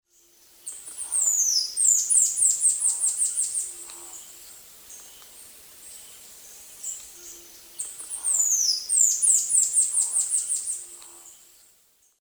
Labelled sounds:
Montane Woodcreeper (Lepidocolaptes lacrymiger)
- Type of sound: song
- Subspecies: aequatorialis
- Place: Napo: 'Cabañas San Isidro', 1-2 km SW Cosanga, Ecuador
- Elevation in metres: 2000